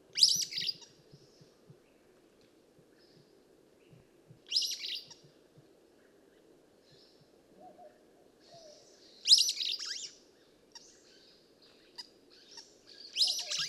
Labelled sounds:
Sulphur-bellied Flycatcher (Myiodynastes luteiventris)
- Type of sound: call